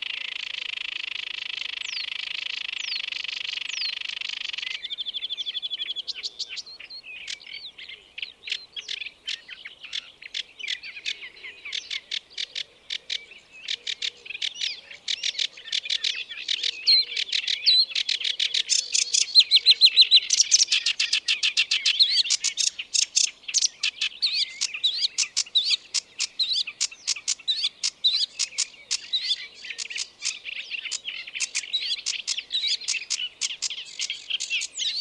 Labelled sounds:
Sedge Warbler (Acrocephalus schoenobaenus)
- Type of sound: song